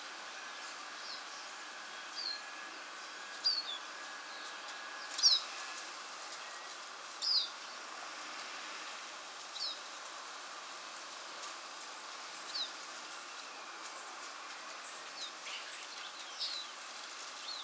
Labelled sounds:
Eurasian Siskin (Spinus spinus)
- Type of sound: call, flight call
- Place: Knott End-on-Sea, Fylde, Lancashire, England, United Kingdom
- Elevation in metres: 0
- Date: 2015-11-12 09:00